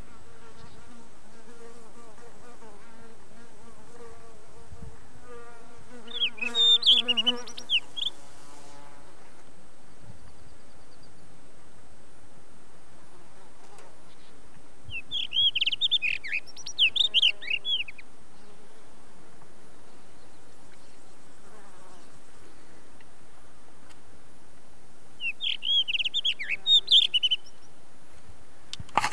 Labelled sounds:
Blue Rock Thrush (Monticola solitarius)
- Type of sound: song